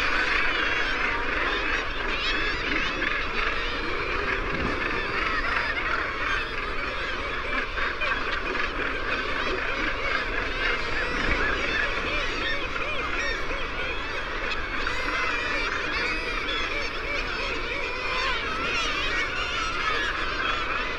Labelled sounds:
Black-legged Kittiwake (Rissa tridactyla)